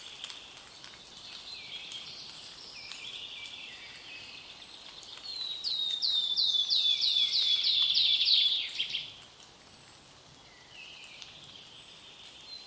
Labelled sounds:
Wood Warbler (Phylloscopus sibilatrix)
- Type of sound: song